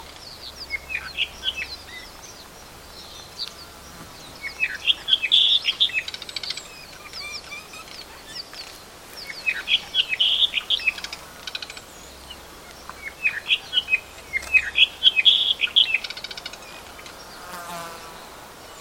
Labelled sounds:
Apapane (Himatione sanguinea)
- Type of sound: song
- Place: Waipoli rd, unpaved top section, Maui, Hawaii, United States
- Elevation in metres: 1900
- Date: 2017-08-27 11:58
- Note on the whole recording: Apapane not absolutely certainly visually identified at the recording site, but likely. Sony PCM-M10 internal microphones with Reinhardt windscreen